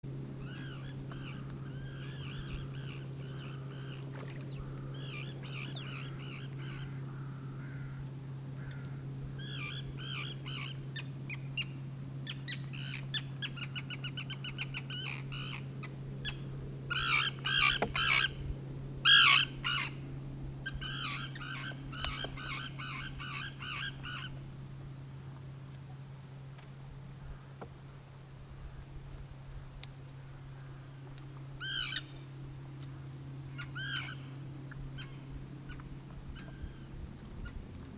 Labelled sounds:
Common Tern (Sterna hirundo)
- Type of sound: begging call, call
- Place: Vorotynsky District, Nizhny Novgorod Oblast, Russian Federation
- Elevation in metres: 60
- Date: 2020-08-03 06:00